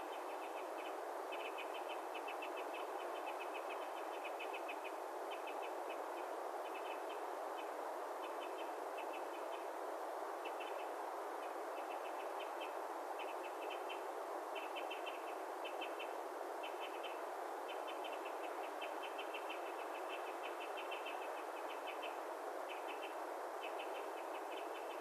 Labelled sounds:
Red Crossbill (Loxia curvirostra)
- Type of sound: call